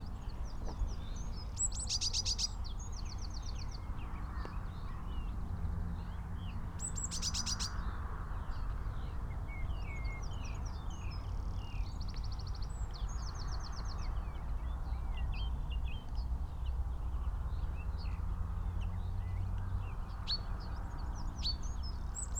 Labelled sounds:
Eurasian Blue Tit (Cyanistes caeruleus)
- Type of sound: call
- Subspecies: obscurus
- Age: adult
- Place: Ryedale District (near West Lutton), North Yorkshire, England, United Kingdom
- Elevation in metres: 80
- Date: 2023-04-26 08:01